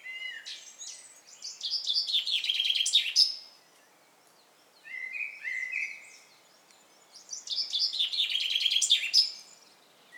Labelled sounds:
Common Chaffinch (Fringilla coelebs)